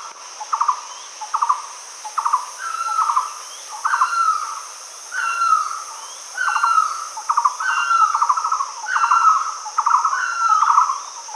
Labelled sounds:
Great Barbet (Psilopogon virens)
- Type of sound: song